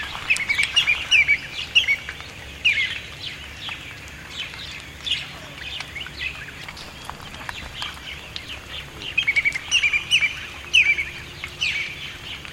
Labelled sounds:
Common Redshank (Tringa totanus)
- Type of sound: call
- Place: Kuala Gula, Krian, Perak, Malaysia
- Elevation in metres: 0
- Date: 2013-09-02 08:30